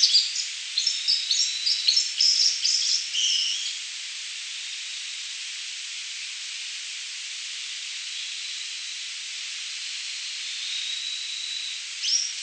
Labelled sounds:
Yellow-legged Thrush (Turdus flavipes)
- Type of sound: song